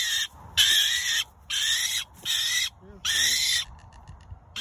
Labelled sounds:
Snail Kite (Rostrhamus sociabilis)
- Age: nestling
- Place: Fellsmere, Indian River County, Florida, United States
- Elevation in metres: 10
- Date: 2022-05-27 09:15
- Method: in the hand